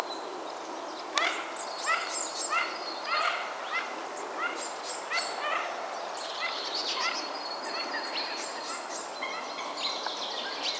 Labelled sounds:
Mandarin Duck (Aix galericulata)
- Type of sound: flight call
- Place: Baden-Württemberg (near Karlsruhe), Karlsruhe, Baden-Württemberg, Germany
- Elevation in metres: 100
- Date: 2017-02-25 16:00
- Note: I think mandarin duck (Aix galericulata), high pass filter used Auf den See einfliegende Enten, vermutlich Manderinente